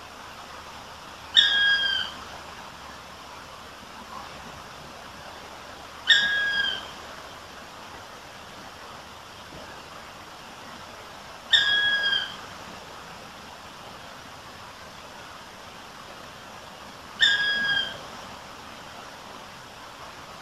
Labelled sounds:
Black Woodpecker (Dryocopus martius)